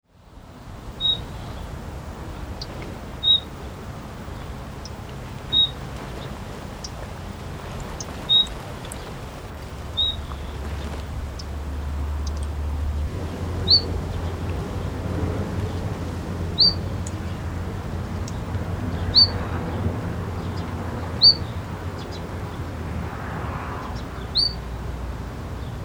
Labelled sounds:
Palestine Sunbird (Cinnyris osea)
- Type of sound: call, song
- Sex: male
- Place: Botanical Garden, Eilat, Israel
- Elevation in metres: 40
- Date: 2015-04-05 09:00
- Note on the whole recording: Begins with the Chif-chaf-like call, ending up with song thrills. Noisy rec, very windy and much traffic. Røde NTG3/ZoomH6